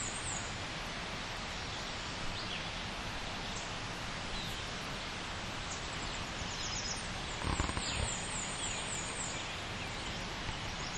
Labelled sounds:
Black-and-white Warbler (Mniotilta varia)
- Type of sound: song